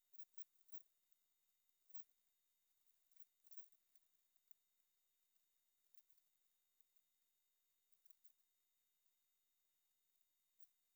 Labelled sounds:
Ligurian Alpine Bush-cricket (Anonconotus ligustinus)
- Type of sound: courtship song
- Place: Arrondissement de Nice (near Tende), Alpes-Maritimes, Provence-Alpes-Côte d'Azur, France
- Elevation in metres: 2200
- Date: 2023-08-23 08:00